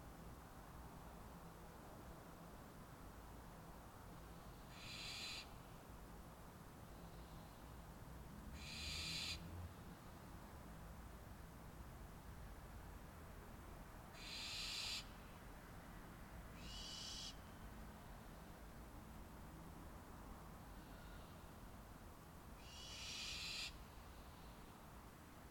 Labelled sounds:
Western Barn Owl (Tyto alba)